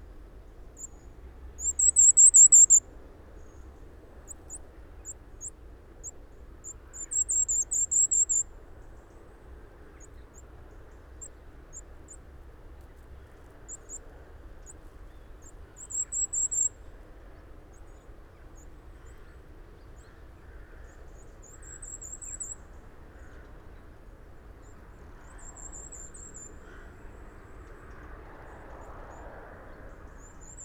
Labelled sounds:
Goldcrest (Regulus regulus)
- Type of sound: call